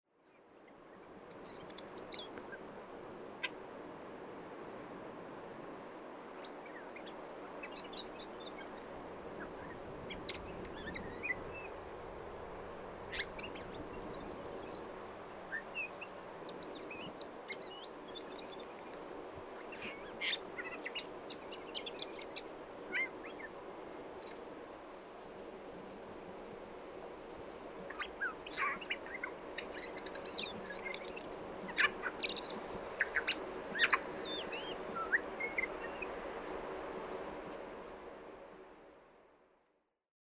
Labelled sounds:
Siberian Jay (Perisoreus infaustus)
- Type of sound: song
- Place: Folldal, Hedmark, Norway
- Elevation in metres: 900
- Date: 2013-07-19 16:00